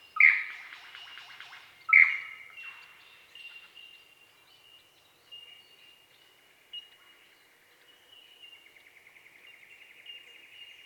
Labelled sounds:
Superb Lyrebird (Menura novaehollandiae)
- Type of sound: song